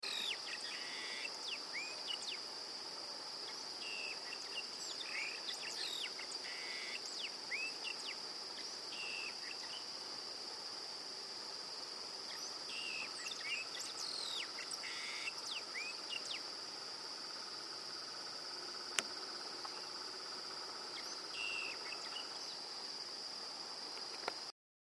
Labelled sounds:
Yellow-rumped Marshbird (Pseudoleistes guirahuro)
- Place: Fazenda Santa Terezinha / Bofete / SP, Brazil
- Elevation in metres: 509
- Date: 2012-05-30
- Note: Fazenda Santa Terezinha / Bofete/SP